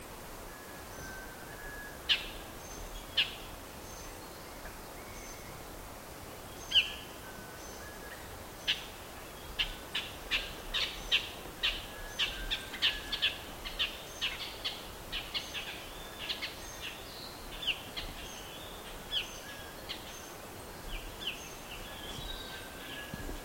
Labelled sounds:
Colombian Mountain Grackle (Macroagelaius subalaris)
- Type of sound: call
- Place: Soatá, Alto Onzaga, Santander, Colombia
- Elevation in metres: 2500
- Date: 2005-10-04 6:27
- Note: reclamos de un grupo de 4. los ultimos reclamos fueron mientras volaban